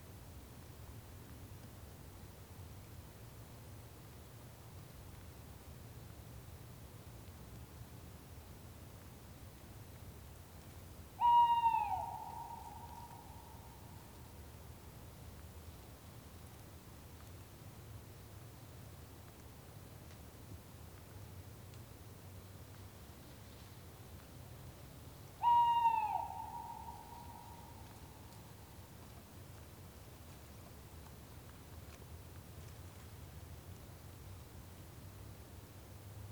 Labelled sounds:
Tawny Owl (Strix aluco)